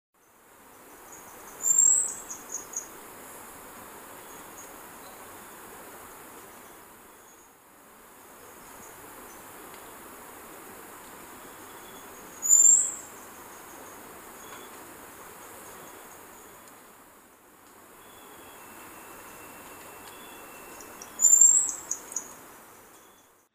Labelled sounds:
Orange-breasted Fruiteater (Pipreola jucunda)
- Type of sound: call
- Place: Esmeraldas: El Cristal Alto, Río Pachamama valley, Ecuador
- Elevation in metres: 1250